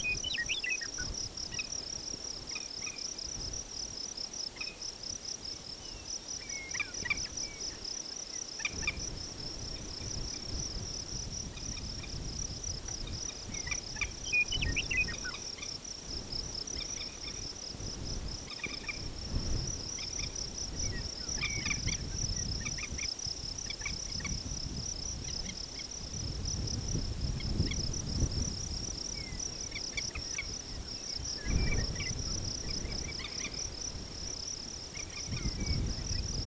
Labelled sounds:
Willet (Tringa semipalmata)